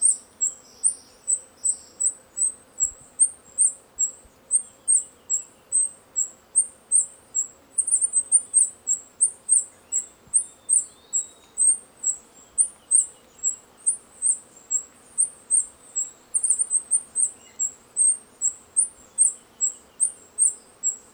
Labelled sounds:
Grey-chinned Hermit (Phaethornis griseogularis)
- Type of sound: song